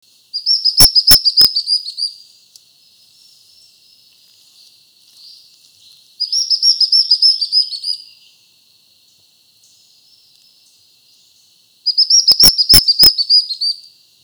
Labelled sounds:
White-bibbed Antbird (Myrmoderus loricatus)
- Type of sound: song
- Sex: male
- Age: adult
- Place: Santa Teresa, Espírito Santo, Brazil
- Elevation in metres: 700
- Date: 2019-09-24 16:30